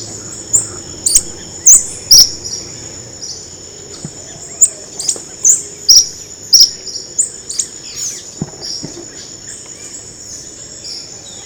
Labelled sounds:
Scaly-breasted Hummingbird (Phaeochroa cuvierii)
- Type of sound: song